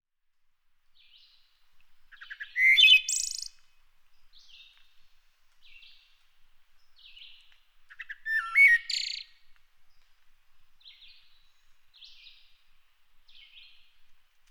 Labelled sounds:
Wood Thrush (Hylocichla mustelina)
- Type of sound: song
- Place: Schoolhouse Gap Trail, Great Smoky Mountains NP, Tennessee, United States
- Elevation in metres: 490
- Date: 2008-05-22 06:31